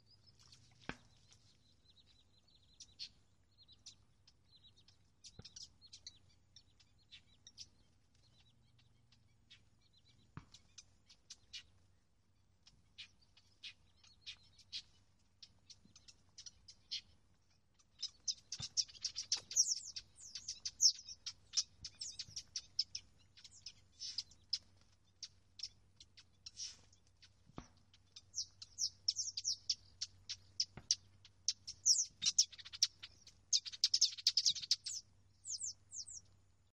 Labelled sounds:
Black-headed Weaver (Ploceus melanocephalus)